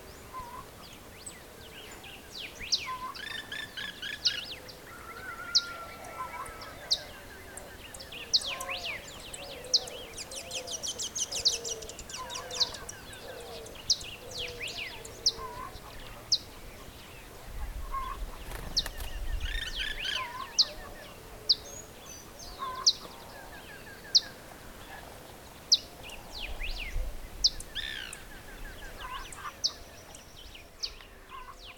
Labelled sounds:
White Woodpecker (Melanerpes candidus)
- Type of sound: call